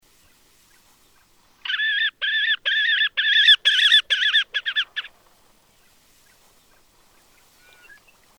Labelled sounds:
Horned Grebe (Podiceps auritus)
- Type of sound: call
- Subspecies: cornutus
- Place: Burke County prairie potholes, North Dakota, United States
- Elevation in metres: 750
- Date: 2012-06-08 10:00
- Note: calls from a single bird on the same prairie pothole as XC103564, but not one of that pair. While giving these calls the bird was fairly close to shore (and me)